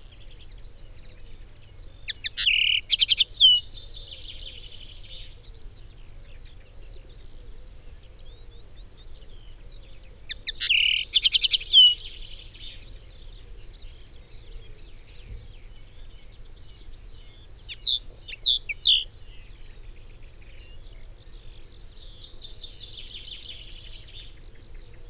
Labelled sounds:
Common Linnet (Linaria cannabina)
- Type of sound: song